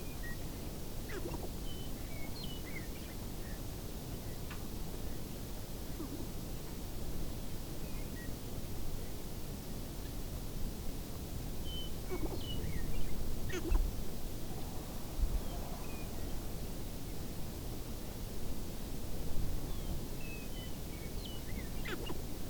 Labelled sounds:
Sharp-tailed Grouse (Tympanuchus phasianellus)